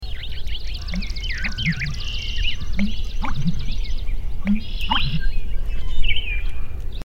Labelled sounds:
American Bittern (Botaurus lentiginosus)
- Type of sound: song
- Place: Munuscong Potholes, Chippewa County, Michigan, United States
- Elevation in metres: 190
- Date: 2021-05-29 08:43